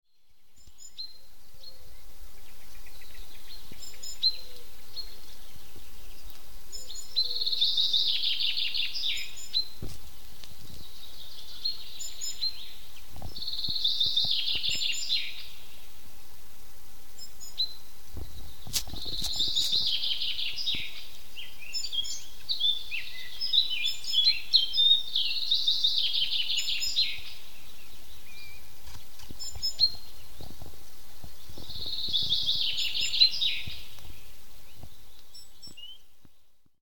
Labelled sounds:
Great Tit (Parus major)
- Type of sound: call
- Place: Ruotila, Kouvola, Kymenlaakso, Finland
- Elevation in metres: 40
- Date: 2014-06-20 05:45